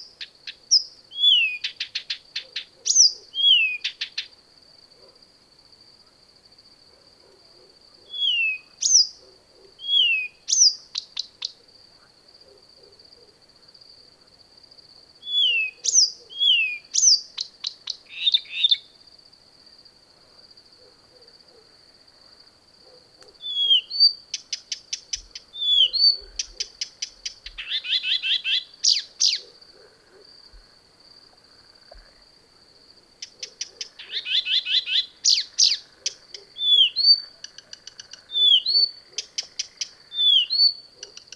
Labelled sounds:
Blyth's Reed Warbler (Acrocephalus dumetorum)
- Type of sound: song